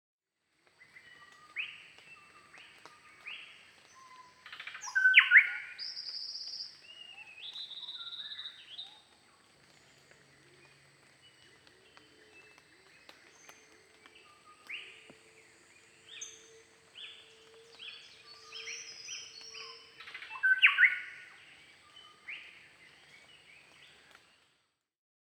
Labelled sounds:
Rufous Shrikethrush (Colluricincla rufogaster)
- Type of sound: song
- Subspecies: griseata
- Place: Julatten, Mareeba Shire, Queensland, Australia
- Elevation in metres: 460
- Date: 2020-01-15 08:30